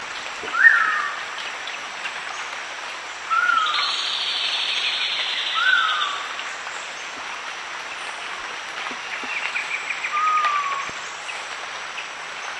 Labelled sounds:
Screaming Piha (Lipaugus vociferans)
- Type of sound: call
- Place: Roura, Crique Saint-Georges, French Guiana
- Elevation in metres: 10
- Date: 2018-06-03 09:30